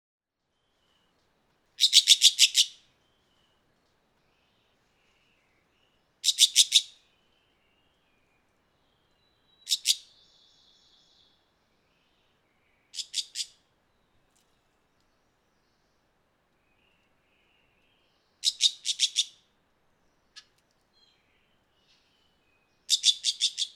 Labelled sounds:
Yellow-billed Blue Magpie (Urocissa flavirostris)
- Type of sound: call
- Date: 2019-07-06 6:02